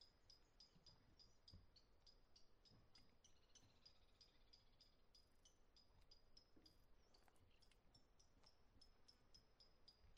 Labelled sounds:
Streak-fronted Thornbird (Phacellodomus striaticeps)